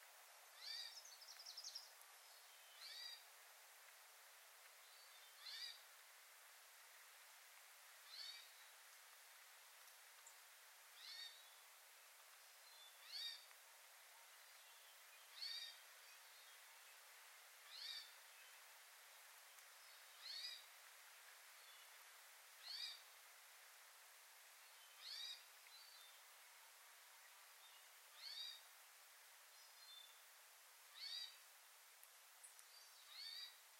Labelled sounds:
Russet Nightingale-Thrush (Catharus occidentalis)
- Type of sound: call
- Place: Nevado de Colima, Jalisco, Mexico
- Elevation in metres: 2045
- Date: 2010-05-28 20:00